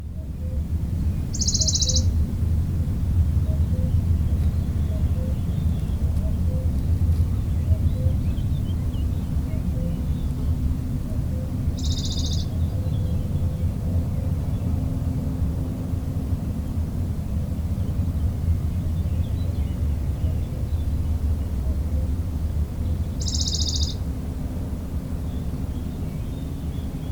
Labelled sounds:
Western Bonelli's Warbler (Phylloscopus bonelli)
- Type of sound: song
- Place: Fort l'Ecluse, Léaz, Ain, France
- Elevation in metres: 650
- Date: 2013-05-07 12:00